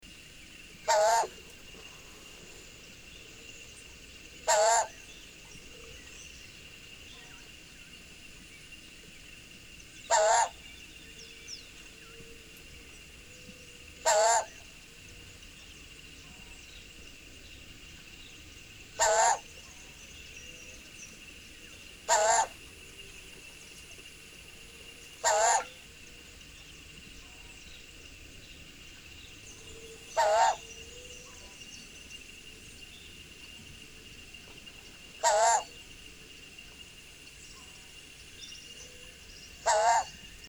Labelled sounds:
Turquoise-browed Motmot (Eumomota superciliosa)
- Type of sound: song
- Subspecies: australis
- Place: Tarcoles River mouth, Costa Rica
- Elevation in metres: 0
- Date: 2011-02-19 15:30
- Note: natural vocalization, from a bird perched on a piece of dead wood in the middle of the river